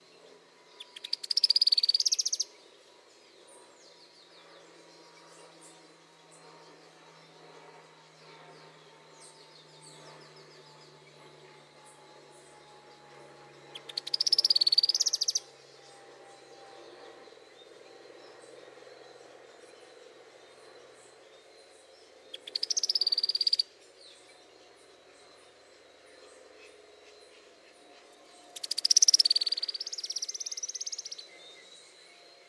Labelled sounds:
Shiny Cowbird (Molothrus bonariensis)
- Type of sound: song
- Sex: male
- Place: Castries, St Lucia
- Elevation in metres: 20
- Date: 2005-07-06 06:30